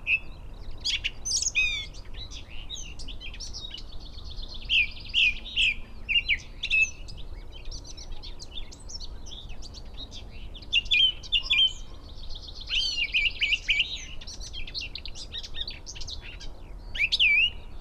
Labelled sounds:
Song Thrush (Turdus philomelos)
- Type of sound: song